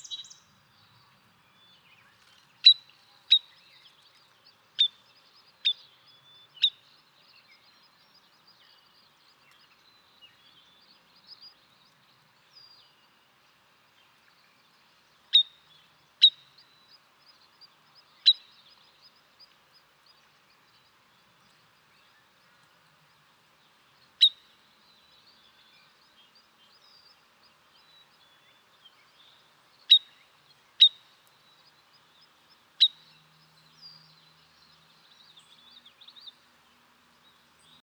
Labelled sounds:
Spotted Sandpiper (Actitis macularius)
- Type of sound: call